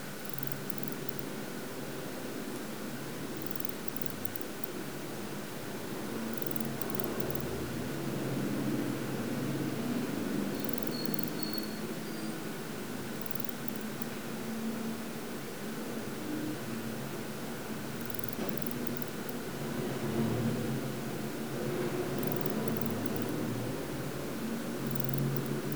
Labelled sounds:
Alpine Saw Bush-cricket (Barbitistes obtusus)
- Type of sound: calling song